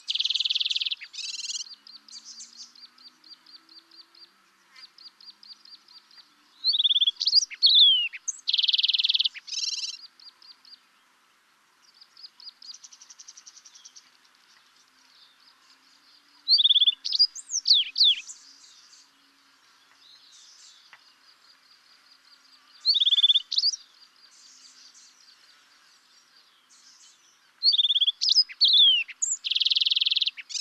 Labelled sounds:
Streaky-headed Seedeater (Crithagra gularis)
- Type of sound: song